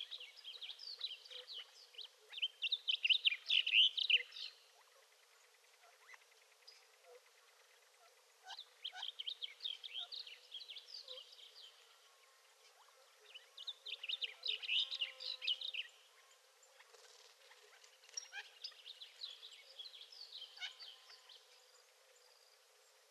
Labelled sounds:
Blue Grosbeak (Passerina caerulea)
- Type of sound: song